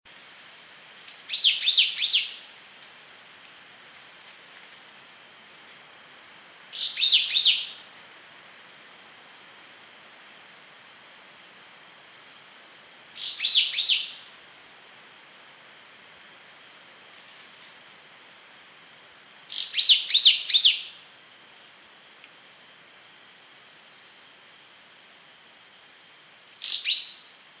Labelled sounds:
Yellow-green Grosbeak (Caryothraustes canadensis)
- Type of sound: call, song, subsong
- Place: Serra do Ouro, Estação Ecológica de Murici, Murici, Alagoas, Brazil
- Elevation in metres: 510
- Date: 2007-12-10 14:10
- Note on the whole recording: DCB 599-14